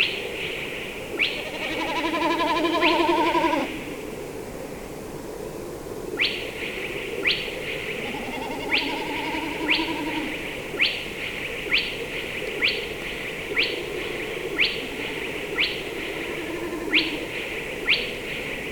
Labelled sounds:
Spotted Crake (Porzana porzana)
- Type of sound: song